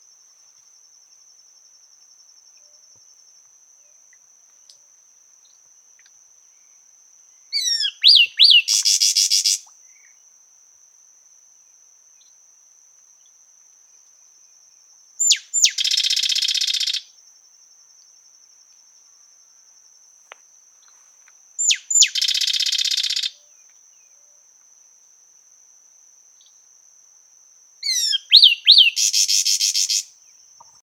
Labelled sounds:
Zapata Wren (Ferminia cerverai)
- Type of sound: song